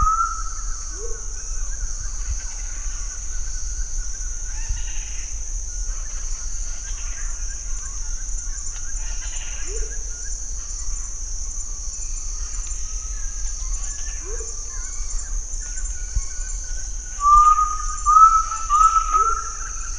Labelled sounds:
Undulated Tinamou (Crypturellus undulatus)
- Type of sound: song